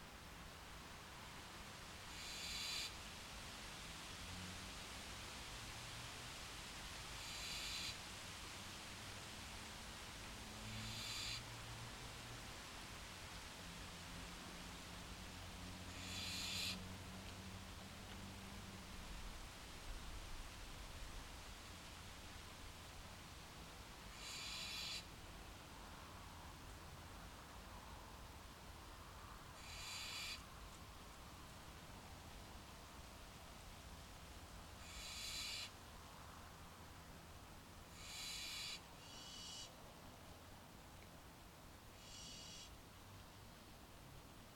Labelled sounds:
Western Barn Owl (Tyto alba)